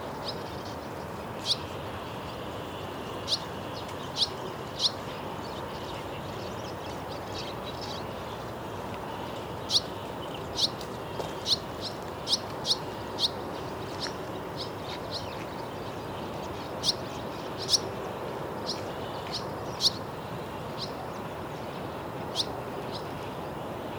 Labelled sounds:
Barn Swallow (Hirundo rustica)